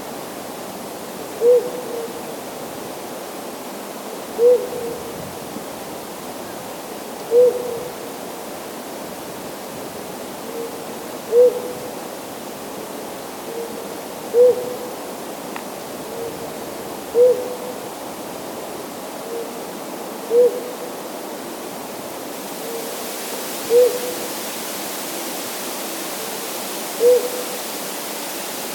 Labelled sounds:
Flammulated Owl (Psiloscops flammeolus)
- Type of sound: call